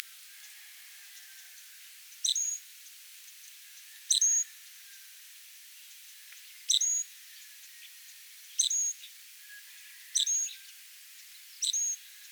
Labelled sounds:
Loggerhead Shrike (Lanius ludovicianus)
- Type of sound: song
- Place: Tres de Mayo, Emiliano Zapata, Morelos, Mexico
- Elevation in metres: 1500
- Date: 2020-11-07 07:00